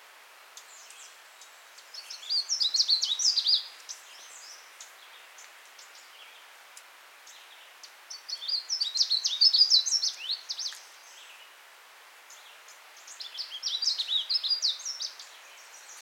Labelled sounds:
Canada Warbler (Cardellina canadensis)
- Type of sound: song